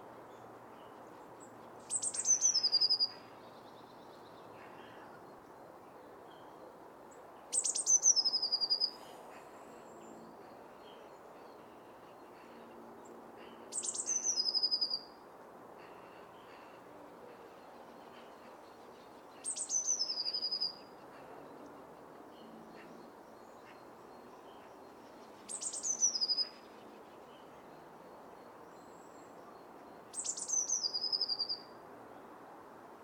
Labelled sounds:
Eurasian Blue Tit (Cyanistes caeruleus)
- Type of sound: song